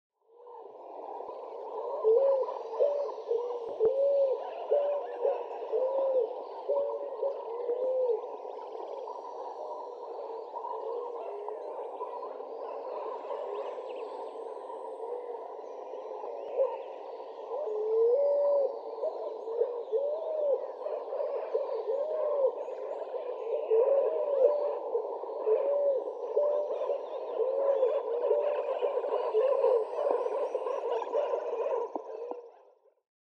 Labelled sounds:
Picazuro Pigeon (Patagioenas picazuro)
- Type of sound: song
- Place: Santa Laura pass, Salta, Argentina
- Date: 2013-10-16 06:00